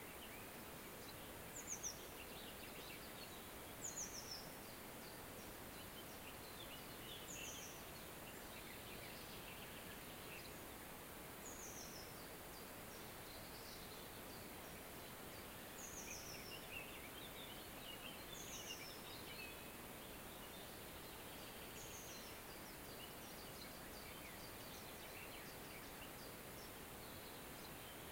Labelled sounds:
Eurasian Blue Tit (Cyanistes caeruleus)
- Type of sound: call
- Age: adult
- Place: Dubrava, Brescki rajon, Brest Region, Belarus
- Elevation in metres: 160
- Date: 2021-06-07 07:20
- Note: May be is it Marsh Tit with Chiffchaff and Blackcap? What type of sound it might be, call or song?